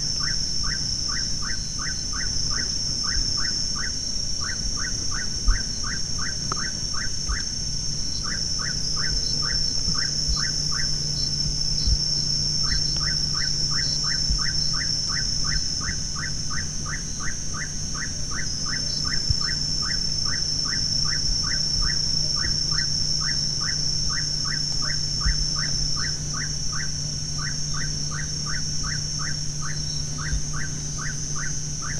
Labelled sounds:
Puerto Rican Nightjar (Antrostomus noctitherus)
- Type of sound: song